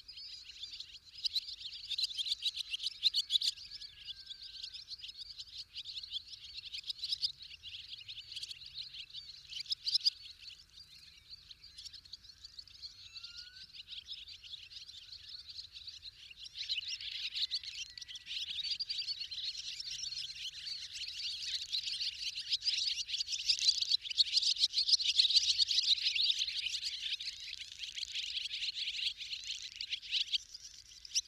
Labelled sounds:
Barn Swallow (Hirundo rustica)
- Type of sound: song